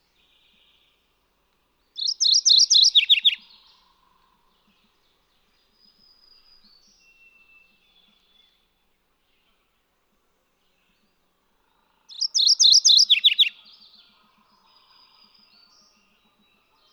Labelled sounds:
Mourning Warbler (Geothlypis philadelphia)
- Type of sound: song